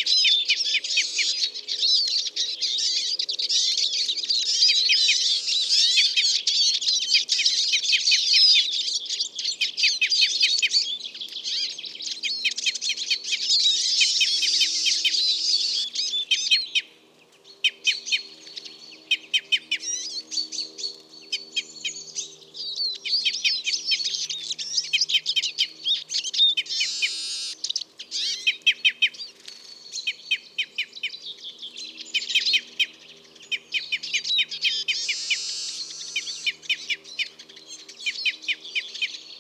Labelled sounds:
Red Crossbill (Loxia curvirostra)